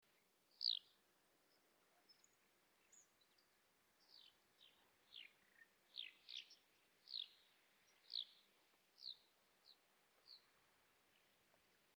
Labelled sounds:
Eurasian Skylark (Alauda arvensis)
- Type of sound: call, flight call
- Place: Hengsha Island, Shanghai, Chongming, China
- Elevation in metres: 0
- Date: 2023-10-24 11:59